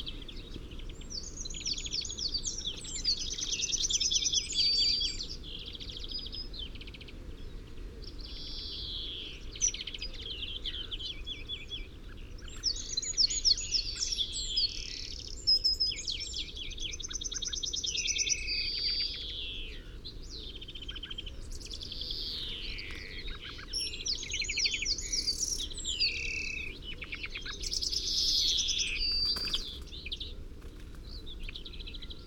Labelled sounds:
Yellowhammer (Emberiza citrinella)
- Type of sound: song